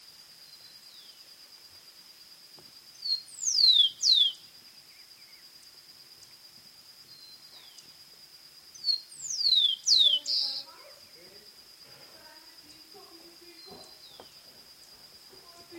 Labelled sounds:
Rufous-collared Sparrow (Zonotrichia capensis)
- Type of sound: song
- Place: Ricaurte, RN La Planada, Narino, Colombia
- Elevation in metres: 2000
- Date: 2004-08-19 9:15